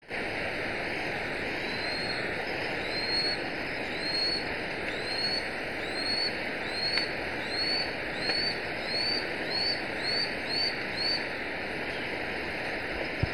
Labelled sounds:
Lanceolated Monklet (Micromonacha lanceolata)
- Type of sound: song
- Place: Andes, Distrito Metropolitano de Quito, Pichincha, Ecuador
- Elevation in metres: 1300
- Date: 2013-01-28 08:30